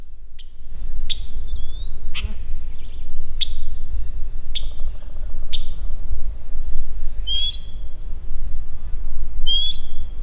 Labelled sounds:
Epaulet Oriole (Icterus cayanensis)
- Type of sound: ? song
- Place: Bolivia
- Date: 2005-10-01